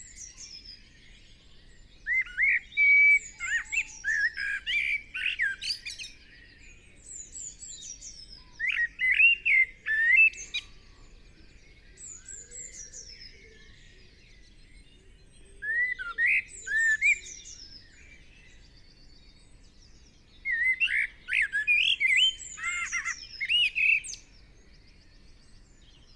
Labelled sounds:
Common Blackbird (Turdus merula)
- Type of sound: song
- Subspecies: merula
- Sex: male
- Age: adult
- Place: Ryedale District (near Helperthorpe), North Yorkshire, England, United Kingdom
- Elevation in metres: 80
- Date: 2020-04-14 06:29